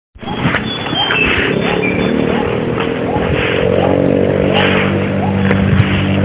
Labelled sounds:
Little Cuckoo-Dove (Macropygia ruficeps)
- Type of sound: call
- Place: Cangar-Tahura Raden Soerjo, East Java, Indonesia
- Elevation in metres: 1630
- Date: 2013-03-25 08:02
- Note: The forest is quite pristine with dense canopy; the weather was sunny; lots of Kukrup trees (Engelhardia spicata). This bird is common in this place